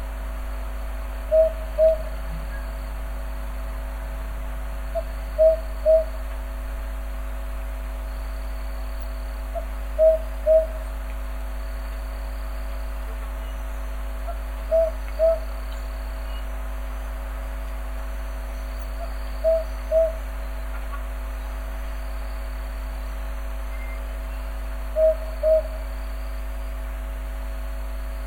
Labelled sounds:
Sunda Cuckoo (Cuculus lepidus)
- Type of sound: song